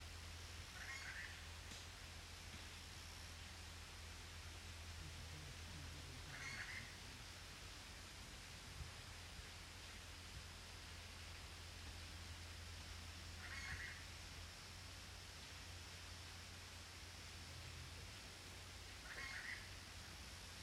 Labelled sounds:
Grey Treepie (Dendrocitta formosae)
- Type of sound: call
- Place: Tongzhou Town, Pingtang County, Qiannan Buyei and Miao Autonomous Prefecture, Guizhou, China
- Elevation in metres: 1100
- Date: 2022-03-22 13:49